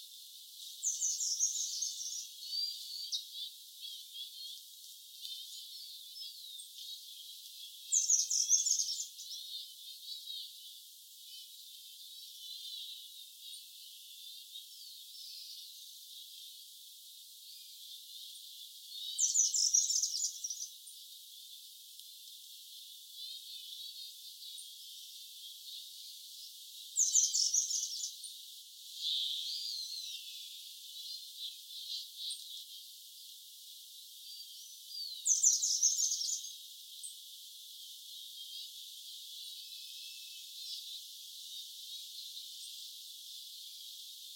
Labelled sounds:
Rusty Flowerpiercer (Diglossa sittoides)
- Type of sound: call
- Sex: male
- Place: Bogota, Cundinamarca, Universidad Nacional de Colombia, Colombia
- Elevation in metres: 2600
- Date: 2013-04-08 08:22
- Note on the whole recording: Male perched at 10m to ground. 8m to mic